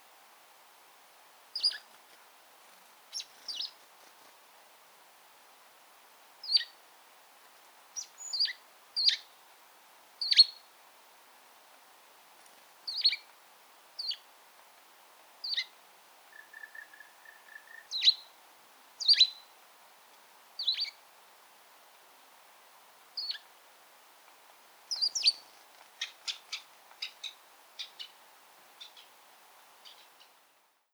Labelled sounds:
Eurasian Tree Sparrow (Passer montanus)
- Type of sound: call